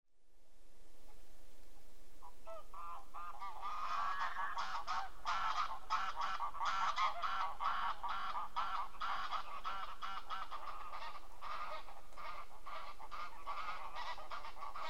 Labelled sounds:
Greylag Goose (Anser anser)
- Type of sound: call
- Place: Akcja Siemianowka Bird Ringing Station (near Siemianowka), Podlaskie Voivodeship, Poland
- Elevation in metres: 150
- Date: 2020-10-20 23:00